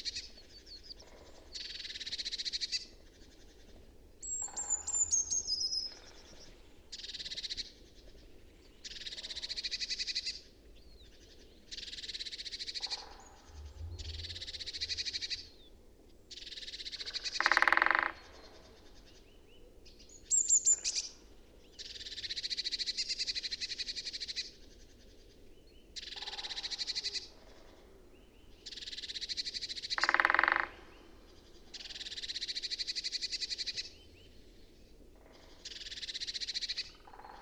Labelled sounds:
Great Spotted Woodpecker (Dendrocopos major)
- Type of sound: drumming